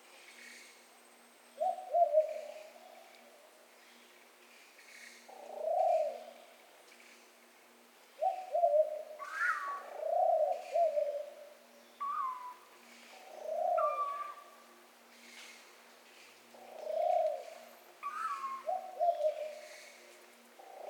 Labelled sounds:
Plumbeous Pigeon (Patagioenas plumbea)